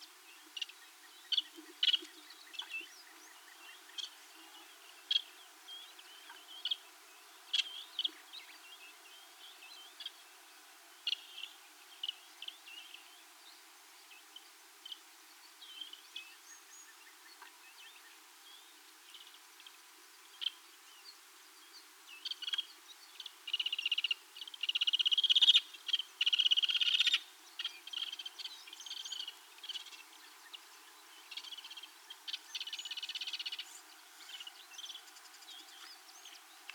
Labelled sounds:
Vulturine Guineafowl (Acryllium vulturinum)